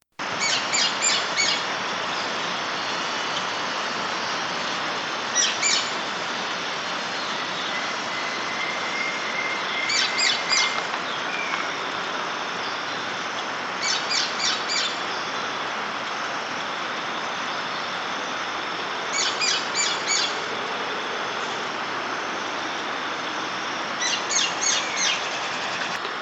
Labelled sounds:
Olive Tanager (Chlorothraupis frenata)
- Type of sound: call
- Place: Mirador de Lumbaqui, Sucumbios, Ecuador
- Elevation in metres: 750
- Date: 2012-02-17 6:10
- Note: Calling from under-story in nutricient-poor forest. Natural vocalization